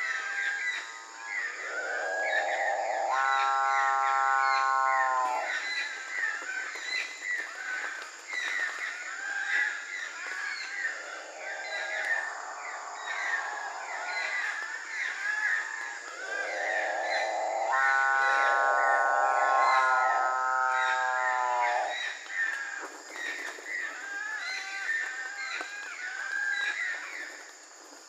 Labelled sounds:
Capuchinbird (Perissocephalus tricolor)
- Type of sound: song